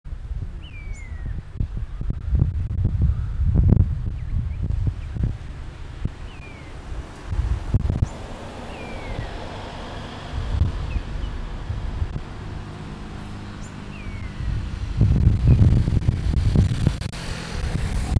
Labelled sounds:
Red-winged Starling (Onychognathus morio)
- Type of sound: song
- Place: Kingolwira, Morogoro, Tanzania
- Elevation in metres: 500
- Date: 2012-07-13 14:30